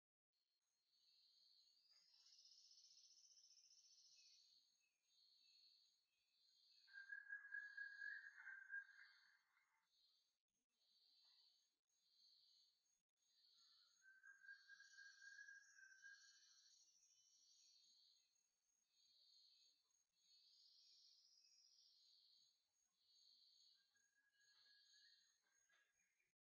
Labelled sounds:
Wing-barred Piprites (Piprites chloris)
- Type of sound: song
- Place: Puerto Asís, Putumayo, Colombia
- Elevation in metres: 280
- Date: 2018-05-04 10:00